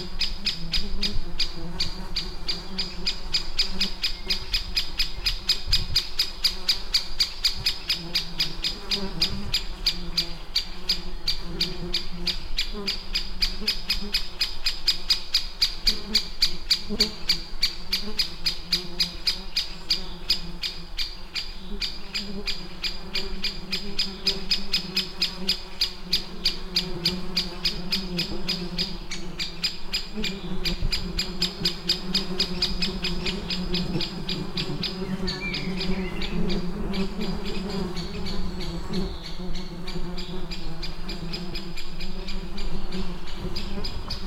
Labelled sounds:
Great Spotted Woodpecker (Dendrocopos major)
- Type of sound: alarm call